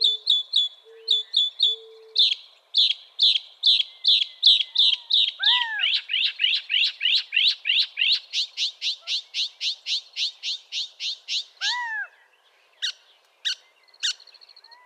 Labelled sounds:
Northern Mockingbird (Mimus polyglottos)
- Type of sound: song